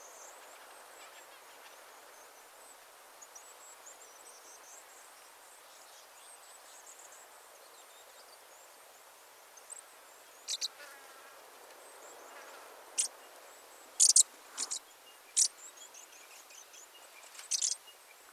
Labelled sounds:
Purple-backed Fairywren (Malurus assimilis)
- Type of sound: call